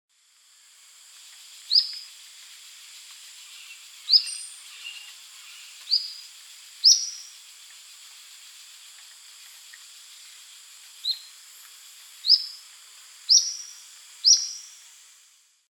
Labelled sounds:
Olive-faced Flatbill (Tolmomyias viridiceps)
- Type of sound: song
- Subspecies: viridiceps
- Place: Pastaza: Kapawi area, left bank Río Pastaza, Ecuador
- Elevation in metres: 250